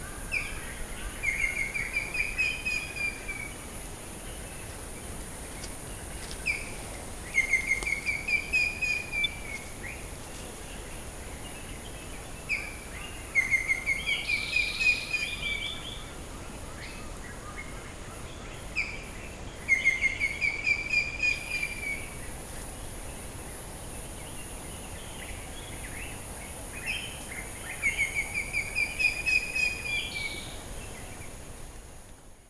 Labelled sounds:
Blue-breasted Kingfisher (Halcyon malimbica)
- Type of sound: song